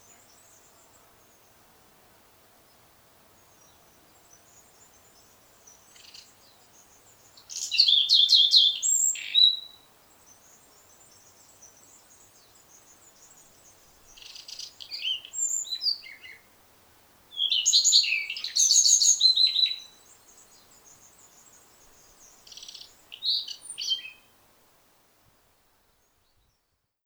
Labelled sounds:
Common Redstart (Phoenicurus phoenicurus)
- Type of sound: song